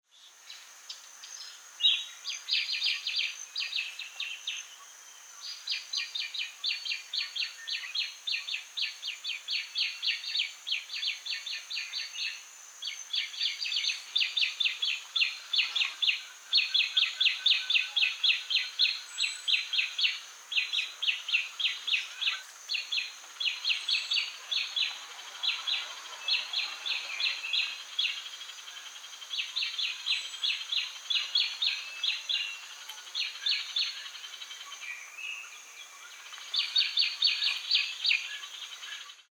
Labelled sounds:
Red-tailed Greenbul (Criniger calurus)
- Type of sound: call
- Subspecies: emini
- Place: Sempaya, Semuliki National Park, Bundibugyo, Western Region, Uganda
- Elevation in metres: 700
- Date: 2015-03-08 09:49
- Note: One or two individuals among a small flock foraging near the ground. Habitat: secondary evergreen forest